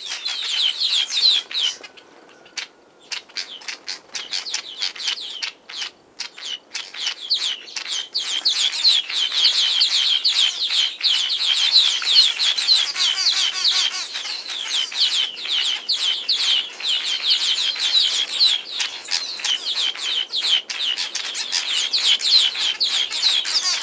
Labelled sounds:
Cape Weaver (Ploceus capensis)
- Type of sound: song